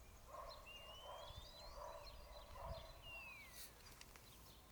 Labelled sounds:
Common Starling (Sturnus vulgaris)
- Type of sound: alarm call, call
- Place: Sorgente del Cantaro, Rieti, Provincia di Rieti, Lazio, Italy
- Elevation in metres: 400
- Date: 2020-04-27 19:00
- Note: Near a dense canopy along a water spring